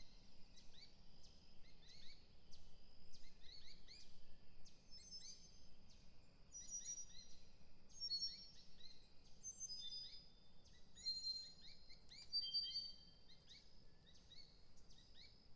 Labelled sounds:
Andean Solitaire (Myadestes ralloides)
- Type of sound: song